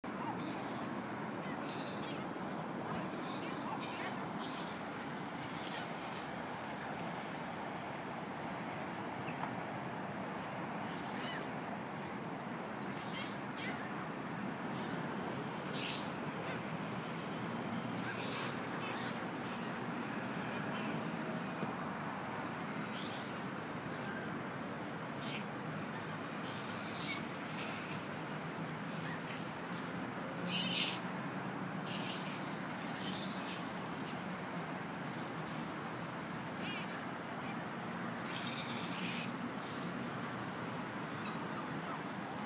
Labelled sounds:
Mediterranean Gull (Ichthyaetus melanocephalus)
- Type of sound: call, flight call
- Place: Fiume Entella, Lavagna (GE), Italy
- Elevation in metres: 10
- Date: 2016-12-17 10:00
- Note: At least 15 individuals chasing each other low near the water (playing?)